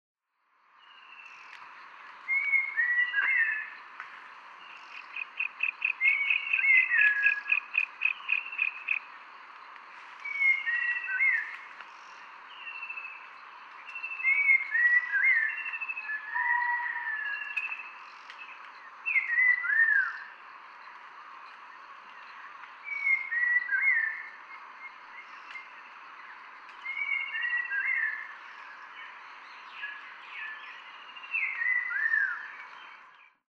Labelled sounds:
Abbott's Babbler (Malacocincla abbotti)